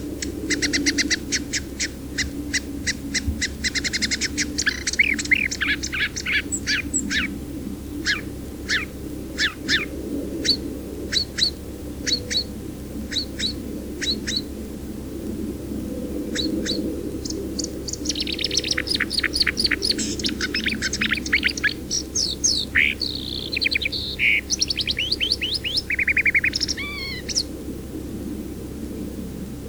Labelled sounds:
Marsh Warbler (Acrocephalus palustris)